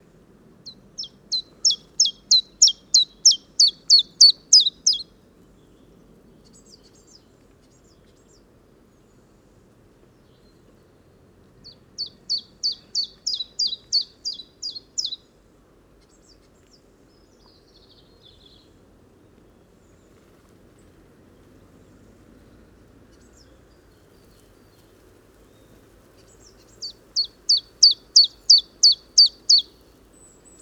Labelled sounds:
Common Chiffchaff (Phylloscopus collybita)
- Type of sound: song
- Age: adult
- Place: East Tilbury, Thurrock, Essex, England, United Kingdom
- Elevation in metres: 0
- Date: 2024-03-25 12:30
- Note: Singing from a small tree